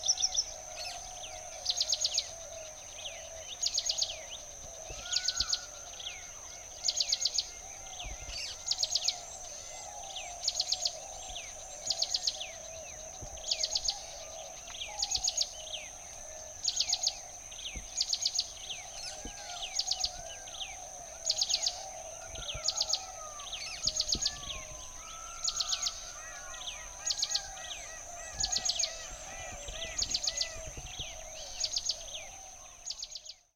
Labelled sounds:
Ashy Prinia (Prinia socialis)
- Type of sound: song